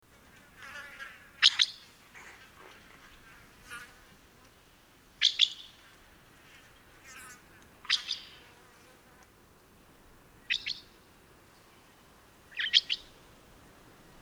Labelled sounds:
Red-winged Parrot (Aprosmictus erythropterus)
- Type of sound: call
- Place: Eulo Bore, Queensland, Australia
- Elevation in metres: 190
- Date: 2016-01-06 08:00
- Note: Calls from a pair of birds flying through dense mulga